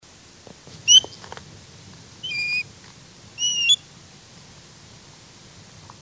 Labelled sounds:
Magellanic Oystercatcher (Haematopus leucopodus)
- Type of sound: call
- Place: Santa Cruz: Laguna de los Escarchados, Argentina
- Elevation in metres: 740
- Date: 1984-02-04